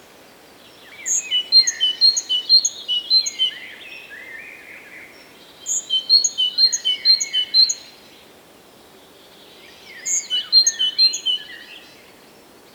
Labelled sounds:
Great Tit (Parus major)
- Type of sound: song